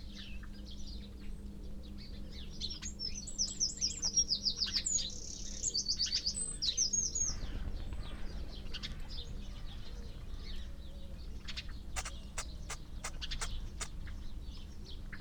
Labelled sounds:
Common Starling (Sturnus vulgaris)